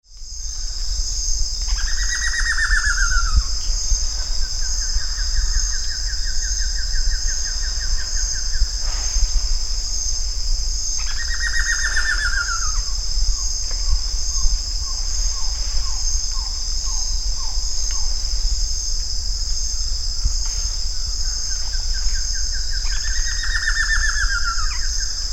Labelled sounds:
Amazonian Barred Woodcreeper (Dendrocolaptes certhia)
- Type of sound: song
- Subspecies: juruanus
- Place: ARCC, Madre de Dios, Peru
- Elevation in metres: 150
- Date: 2009-07-27 16:45